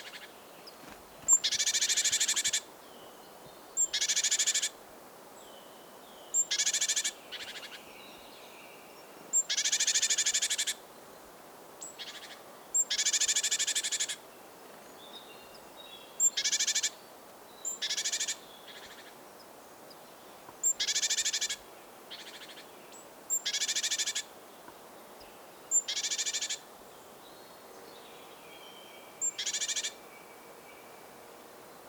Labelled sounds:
Great Tit (Parus major)
- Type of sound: alarm call